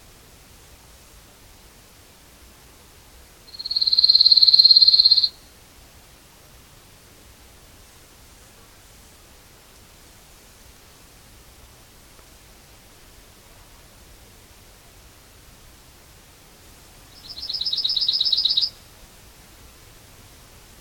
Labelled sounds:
Cirl Bunting (Emberiza cirlus)
- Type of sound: song